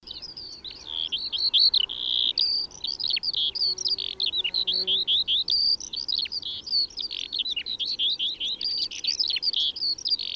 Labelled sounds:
Eurasian Skylark (Alauda arvensis)
- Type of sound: song
- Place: Peize, Noordenveld, Drenthe, Netherlands
- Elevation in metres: 0
- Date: 2015-06-23 08:30